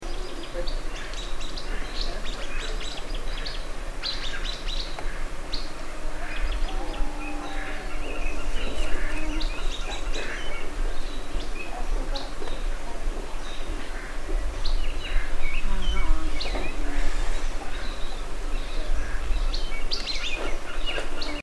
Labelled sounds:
Least Flycatcher (Empidonax minimus)
- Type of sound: call
- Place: 3 km south of Fishing Lake, SK, Canada
- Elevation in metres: 3
- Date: 2013-07-01 22:05
- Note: Recorded on a Marantz PMD661